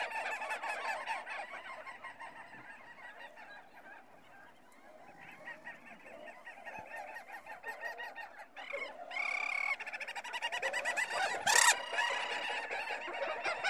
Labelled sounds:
Little Auk (Alle alle)
- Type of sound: call
- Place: Svalbard, Norway
- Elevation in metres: 70
- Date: 2016-05-30 16:30
- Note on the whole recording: Various sounds in the colony